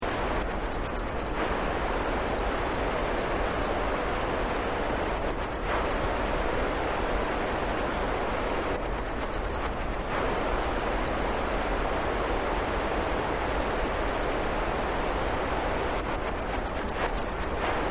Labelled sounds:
Cinereous Conebill (Conirostrum cinereum)
- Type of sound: song, incomplete songs
- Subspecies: cinereum
- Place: Pelechuco, La Paz 3300 -, Bolivia
- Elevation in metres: 3500
- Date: 1994-01-13 18:00